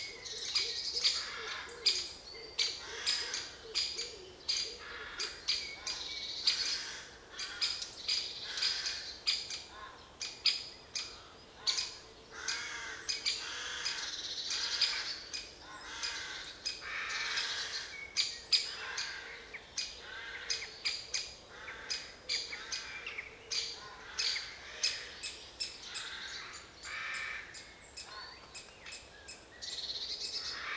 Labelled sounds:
Great Spotted Woodpecker (Dendrocopos major)